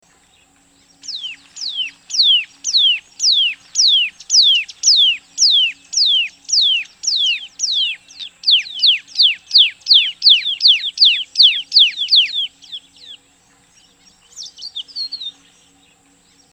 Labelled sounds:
Red-winged Prinia (Prinia erythroptera)
- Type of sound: song
- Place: Gambela, Dembidolo Road, Ethiopia
- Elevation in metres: 550
- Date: 2014-12-15 07:50
- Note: natural vocalization; song form a pair of birds moving low through grassy scrub along a road through thornscrub